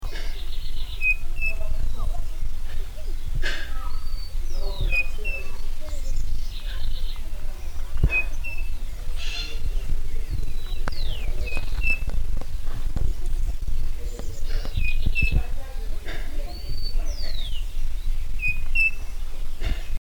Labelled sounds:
Striped Cuckoo (Tapera naevia)
- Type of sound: song
- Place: Hacienda Limón, west of Balsas, Cajamarca, Peru
- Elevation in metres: 2000
- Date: 2005-03-13 8:30